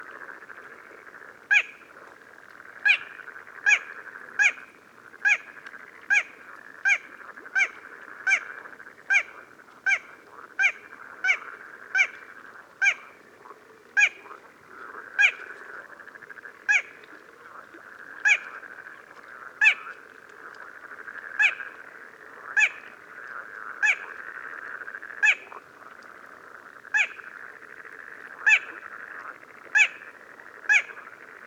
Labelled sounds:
Little Crake (Zapornia parva)
- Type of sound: song
- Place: Īdeņas dīķi, Latvia
- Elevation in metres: 90
- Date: 2008-04-28 23:46